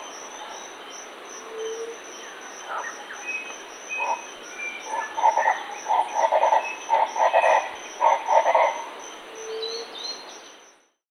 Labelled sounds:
Colombian Chachalaca (Ortalis columbiana)
- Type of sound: song